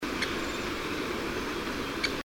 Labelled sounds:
Grey-capped Pygmy Woodpecker (Yungipicus canicapillus)
- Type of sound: call
- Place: sattal uttarakhand, India
- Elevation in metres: 1300
- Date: 2012-05-11